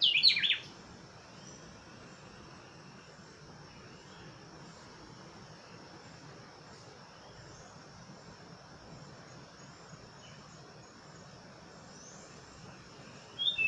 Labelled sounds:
Rufous-breasted Wren (Pheugopedius rutilus)
- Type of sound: song